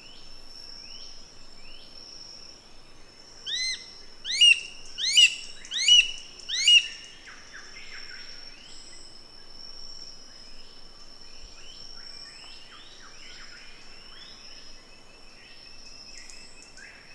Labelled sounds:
Variable Goshawk (Accipiter hiogaster)
- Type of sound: call